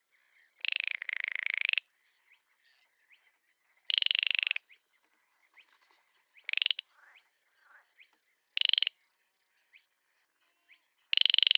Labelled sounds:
Baillon's Crake (Zapornia pusilla)
- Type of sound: song
- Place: Saint-Joachim, Loire-Atlantique, Pays de la Loire, France
- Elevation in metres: 0
- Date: 2019-06-09 01:00